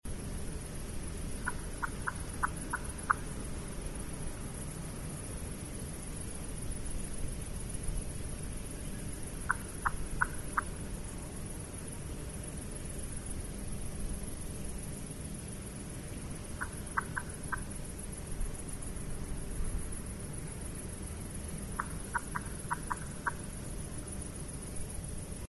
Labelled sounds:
European Nightjar (Caprimulgus europaeus)
- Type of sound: alarm call, nocturnal flight call
- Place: Nationalparkzentrum Wattenmeer (near Cuxhaven), Niedersachsen, Germany
- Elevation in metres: 10
- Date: 2023-08-05 02:00